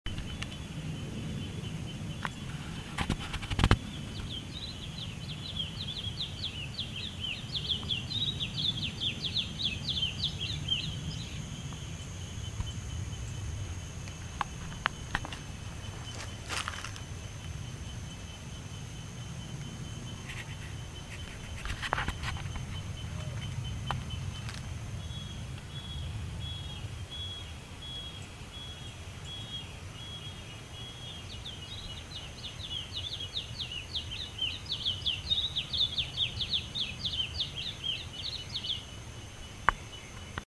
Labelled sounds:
Large-billed Seed Finch (Sporophila crassirostris)
- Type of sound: song
- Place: Quinchia, Departamento de Risaralda, Colombia
- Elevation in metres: 1650
- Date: 2012-07-21 07:21